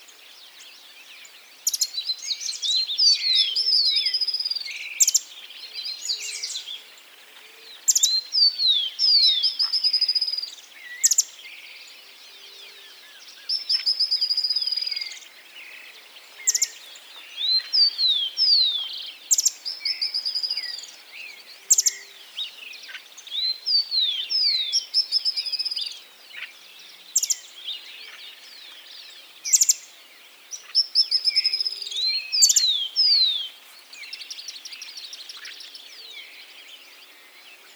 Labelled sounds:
White-bellied Tyrannulet (Serpophaga munda)
- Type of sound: song